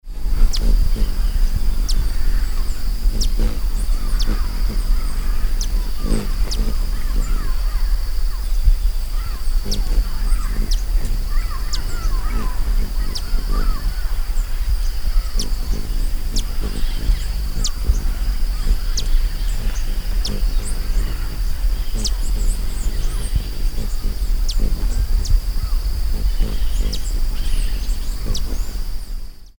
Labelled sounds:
Butterfly Coquette (Lophornis verreauxii)
- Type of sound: song
- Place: Estancia Caparu-Lagunitas, Santa Cruz, Bolivia
- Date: 2006-03-05